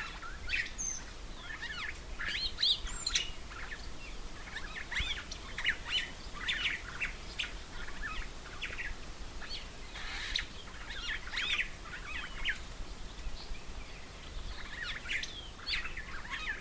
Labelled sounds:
Cape Starling (Lamprotornis nitens)
- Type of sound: song